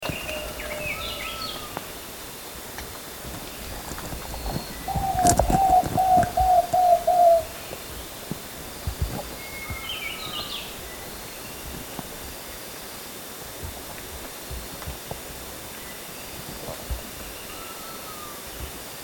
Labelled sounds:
Whiskered Pitta (Erythropitta kochi)
- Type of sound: duet, song
- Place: Mount Polis, Mountain Province, Luzon, Philippines
- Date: 2000-01-02
- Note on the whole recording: Pair duetting from opposite sides of trail